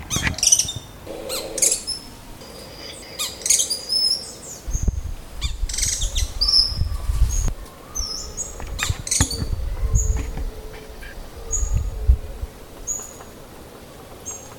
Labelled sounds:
Crested Becard (Pachyramphus validus)
- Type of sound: call
- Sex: male
- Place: Alta Floresta Eventos - Av. Samambaia Campus UFGO., Brazil
- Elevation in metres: 800
- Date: 2019-06-17 10:00
- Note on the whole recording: Todos os anos nessa mesma época em que as baixas temperaturas agem aqui eles chegam em a bundãncia - MAta primaria - Alta Floresta Eventos - Com Jayrson Araujo